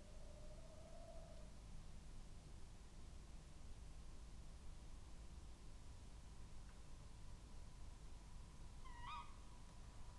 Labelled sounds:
Tawny Owl (Strix aluco)
- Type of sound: call